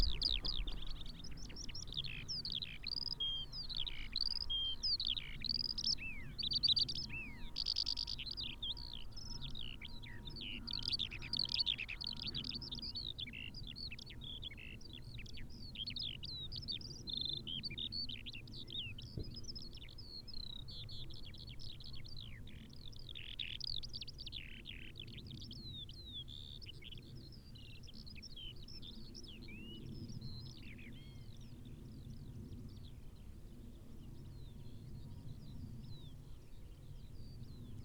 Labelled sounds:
Eurasian Skylark (Alauda arvensis)
- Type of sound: song
- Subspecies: arvensis
- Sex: male
- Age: adult
- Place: Ryedale District (near West Lutton), North Yorkshire, England, United Kingdom
- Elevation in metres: 120
- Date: 2023-07-06 07:27